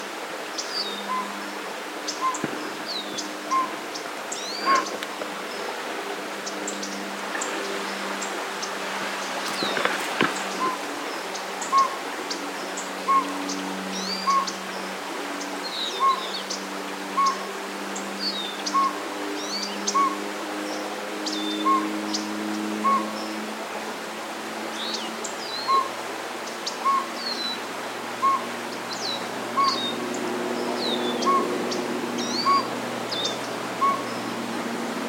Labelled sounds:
Northern Pygmy Owl (Glaucidium californicum)
- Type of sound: song
- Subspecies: californicum
- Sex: male
- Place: Millard Canyon Campground, Los Angeles County, California, United States
- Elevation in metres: 550
- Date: 2020-01-11 09:20
- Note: Male northern pygmy owl heard in response to whistled imitations. Recorded at a range of about 15 meters while the bird was perched in a California bay tree and while it was being mobbed by other species. I could see the bird in plain view while it made these vocalizations. Habitat: deep canyon with a creek. Trees: California bay, coast live oak, canyon live oak, bigleaf maple, white alder, bigcone Douglas-fir. Equipment: Sony PCM-M10 recorder and a Sennheiser ME67 microphone. Edits: trimmed and normalized to -3 dB